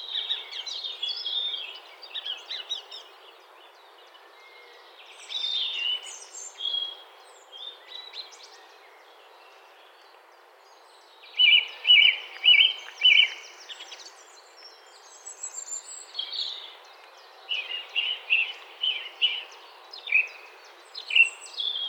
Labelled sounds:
Song Thrush (Turdus philomelos)
- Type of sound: song